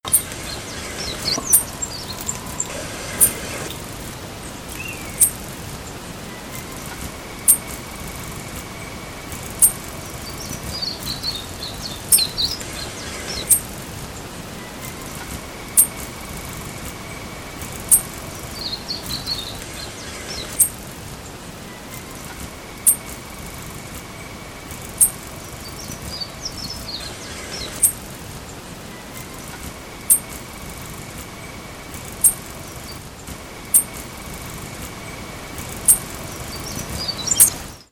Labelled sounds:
Dusky Starfrontlet (Coeligena orina)
- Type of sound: song
- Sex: male
- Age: adult
- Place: Ventanas, Jardín, Antioquia, Colombia
- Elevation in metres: 2900
- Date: 2015-12-15 11:30